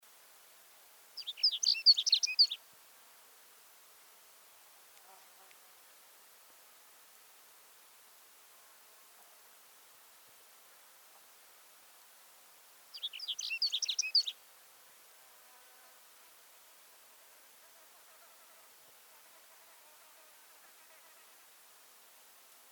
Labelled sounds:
Bell's Sparrow (Artemisiospiza belli)
- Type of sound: song
- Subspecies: belli
- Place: Meling Ranch, Sierra San Pedro Martir, Baja California, Mexico
- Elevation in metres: 600
- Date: 2006-05-08
- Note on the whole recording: 2nd cut